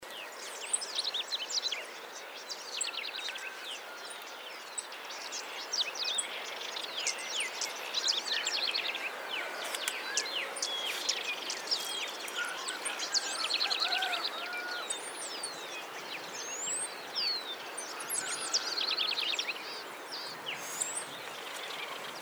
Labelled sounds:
Grey-winged Inca Finch (Incaspiza ortizi)
- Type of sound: call
- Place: Sondor, Piura, Peru
- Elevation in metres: 2200
- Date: 2014-06-15 07:00
- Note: Calls in response to playback from a pair (different from that in XC184199 or XC184210) down in scrub on a semiarid slope. Some wind